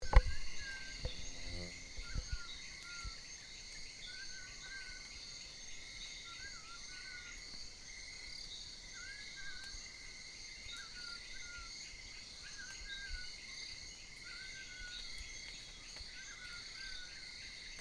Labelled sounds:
Short-tailed Akalat (Sheppardia poensis)
- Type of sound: song
- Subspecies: poensis
- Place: Gran Caldera de Luba (Acampamento Norte y Senderos), Equatorial Guinea
- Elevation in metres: 1100
- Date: 2016-01-27 06:30
- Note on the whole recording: Singing from close range in low and thick vegetation adjacent to the trail. eBird checklist